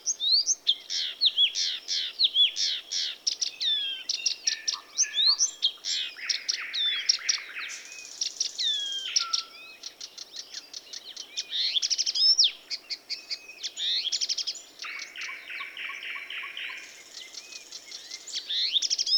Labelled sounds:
Blyth's Reed Warbler (Acrocephalus dumetorum)